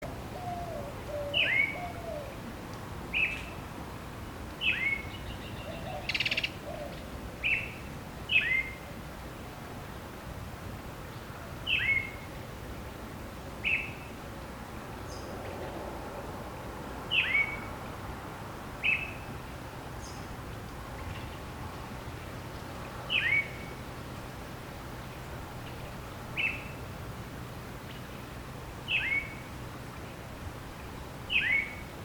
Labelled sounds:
Red-legged Thrush (Turdus plumbeus)
- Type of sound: song
- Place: Puerto Plata, Dominican Republic
- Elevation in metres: 60
- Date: 2015-01-24 16:30